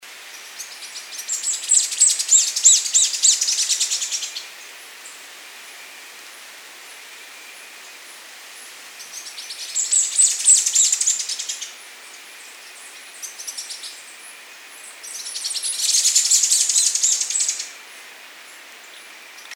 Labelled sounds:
Oleaginous Hemispingus (Sphenopsis frontalis)
- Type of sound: song
- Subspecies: hanieli
- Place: Cortada de Maya road, Colonia Tovar, Aragua, Venezuela
- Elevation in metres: 2050
- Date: 2005-10-11 08:00